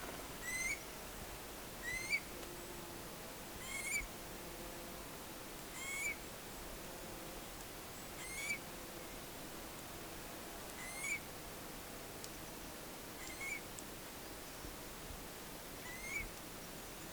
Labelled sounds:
Azores Bullfinch (Pyrrhula murina)
- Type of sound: call